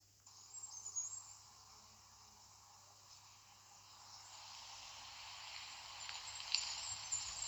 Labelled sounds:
Goldcrest (Regulus regulus)
- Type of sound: song
- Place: San Giovanni in Fiore, Province of Cosenza, Calabria, Italy
- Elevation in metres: 1300
- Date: 2022-03-15 14:30